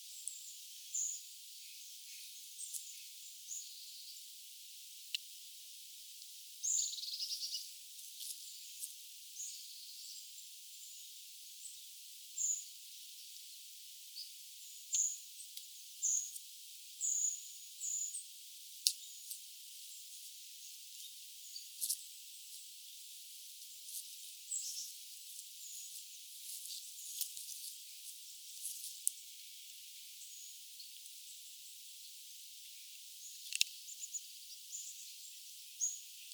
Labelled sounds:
Eurasian Blue Tit (Cyanistes caeruleus)